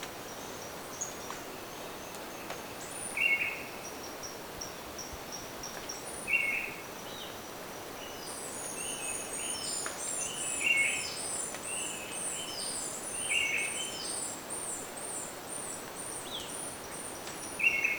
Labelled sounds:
Grey-breasted Wood Wren (Henicorhina leucophrys)
- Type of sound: call